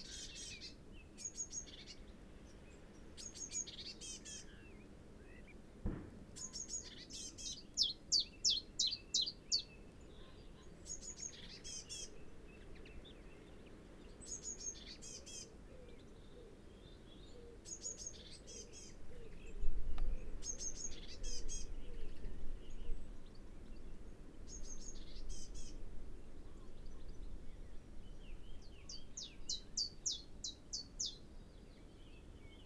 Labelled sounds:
Eurasian Blue Tit (Cyanistes caeruleus)
- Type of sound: call